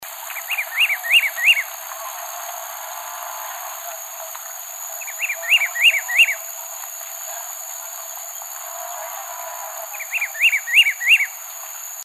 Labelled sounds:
Rufous-browed Peppershrike (Cyclarhis gujanensis)
- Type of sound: song
- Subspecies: ochrocephala
- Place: Piracicaba, São Paulo, Brazil
- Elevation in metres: 460
- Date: 2013-02-22 10:00